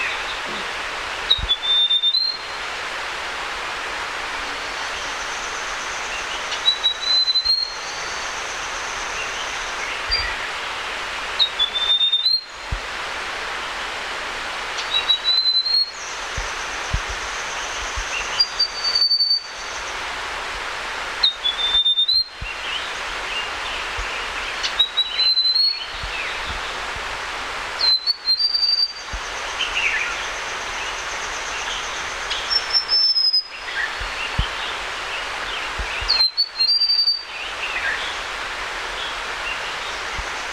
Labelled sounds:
Mountain Tailorbird (Phyllergates cucullatus)
- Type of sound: song